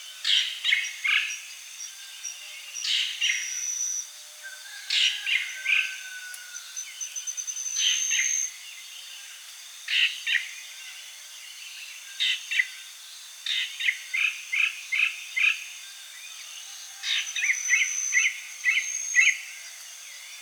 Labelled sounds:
Fork-tailed Drongo (Dicrurus adsimilis)
- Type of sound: song
- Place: Mullers Mountain Lodge, Lushoto, Tanga Region, Tanzania
- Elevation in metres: 1600
- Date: 2018-12-17 05:30
- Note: Morning chorus, H6 overnight recording. Thanks to Paulina Meller for help with ID!